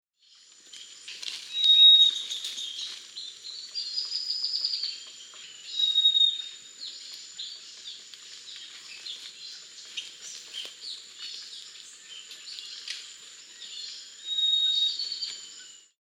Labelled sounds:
Tawny-crowned Greenlet (Tunchiornis ochraceiceps)
- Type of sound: song
- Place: Esquinas lodge, Piedras Blancas NP, Puntarenas, Costa Rica
- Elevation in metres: 100
- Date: 2010-03-20 11:05
- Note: (Background: Dot-winged Antwren)